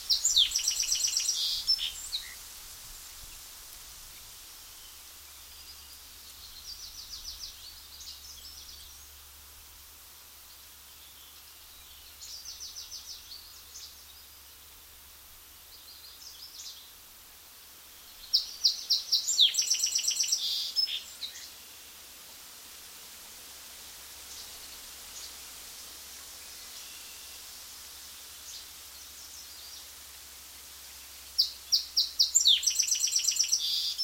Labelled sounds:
Song Sparrow (Melospiza melodia)
- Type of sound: song